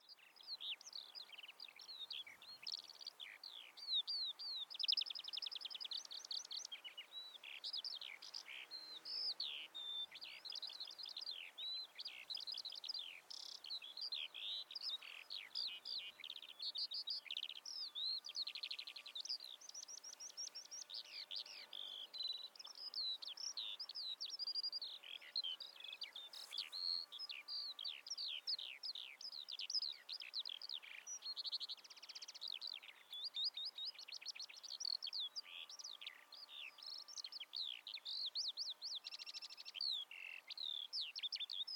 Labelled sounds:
Eurasian Skylark (Alauda arvensis)
- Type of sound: song
- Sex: male
- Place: Beauraing, Namur, Wallonie, Belgium
- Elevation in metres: 200
- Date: 2018-05-06 16:00
- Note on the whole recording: ME66+ZOOM H5, HP filter 1000Hz, -6dB. Engine tractor noise in background